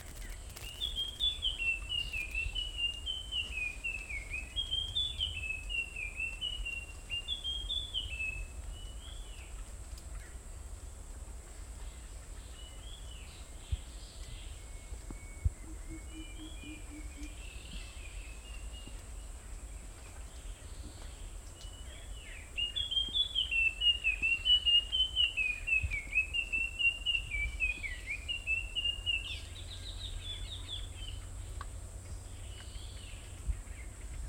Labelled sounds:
Puff-throated Babbler (Pellorneum ruficeps)
- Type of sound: song
- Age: adult, juvenile
- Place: Huai Mae Phriang (near Huai Mae Priang), Kaeng Krachan District, Phetchaburi, Thailand
- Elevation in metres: 240
- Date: 2023-06-29 09:45